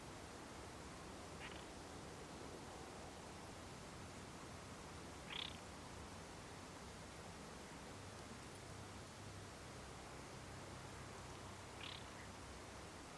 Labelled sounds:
Baillon's Crake (Zapornia pusilla)
- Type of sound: nocturnal flight call
- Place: Carolles, Manche, Normandie, France
- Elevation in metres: 60
- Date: 2022-05-20 03:30